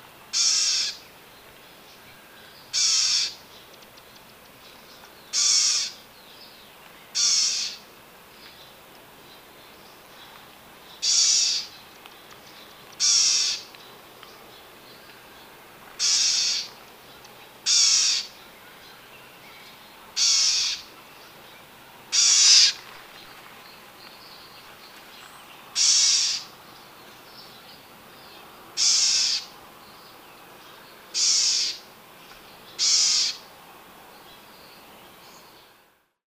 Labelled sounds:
Black-tailed Gnatcatcher (Polioptila melanura)
- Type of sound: call